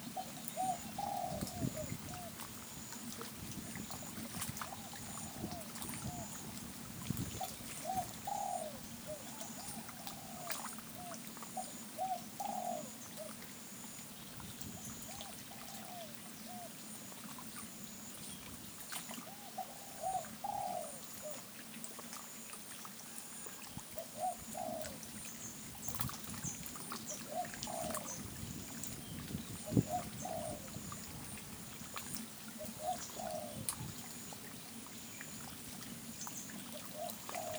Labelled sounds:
Spotted Dove (Spilopelia chinensis)
- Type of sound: song